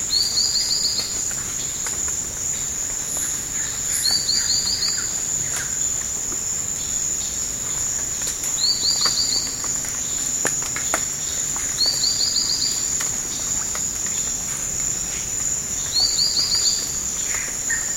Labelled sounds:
White-lored Tyrannulet (Ornithion inerme)
- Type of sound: song